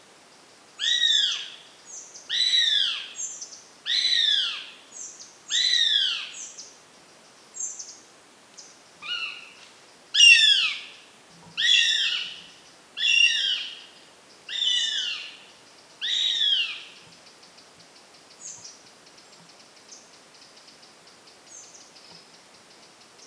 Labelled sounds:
Northern Goshawk (Accipiter gentilis)
- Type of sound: call